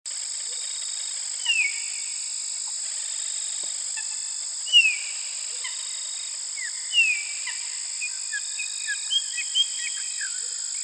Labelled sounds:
Chopi Blackbird (Gnorimopsar chopi)
- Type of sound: song
- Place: Laguna Volcanes, Santa Cruz, Bolivia
- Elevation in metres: 1100
- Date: 2012-09-11 06:00
- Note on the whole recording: Natural song from unseen individual in clearing around pond